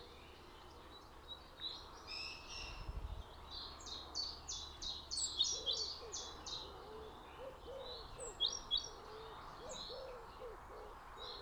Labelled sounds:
Common Chiffchaff (Phylloscopus collybita)
- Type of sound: song